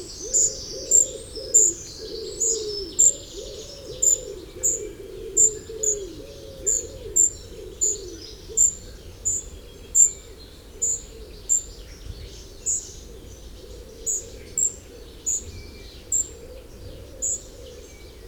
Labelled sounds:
Spotted Flycatcher (Muscicapa striata)